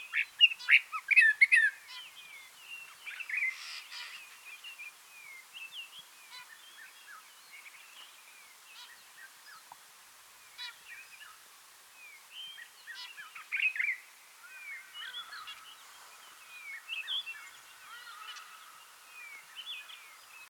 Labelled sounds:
Bush Blackcap (Sylvia nigricapillus)
- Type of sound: song